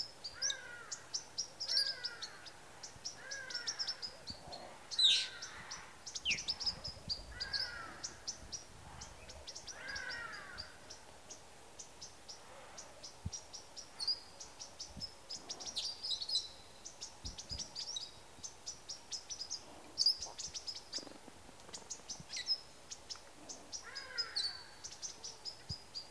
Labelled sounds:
Meyer's Parrot (Poicephalus meyeri)
- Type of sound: call